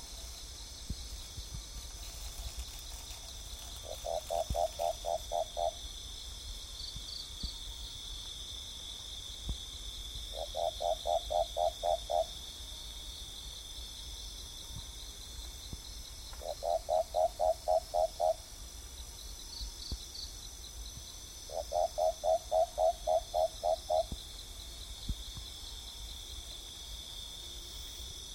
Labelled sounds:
Alor Boobook (Ninox plesseni)
- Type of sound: song